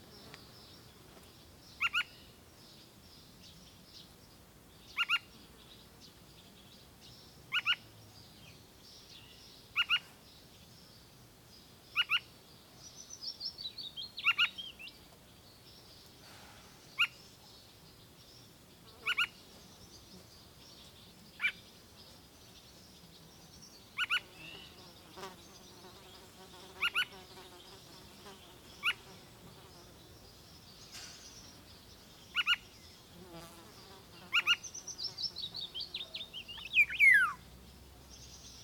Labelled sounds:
Eurasian Golden Oriole (Oriolus oriolus)